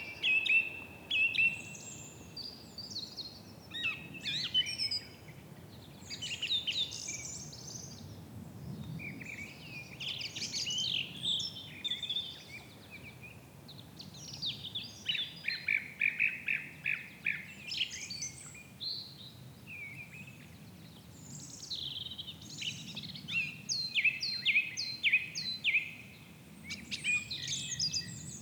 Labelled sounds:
Song Thrush (Turdus philomelos)
- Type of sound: song